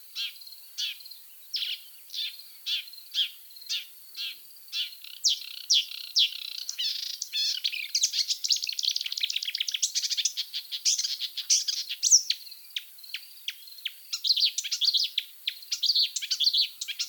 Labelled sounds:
Marsh Warbler (Acrocephalus palustris)
- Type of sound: song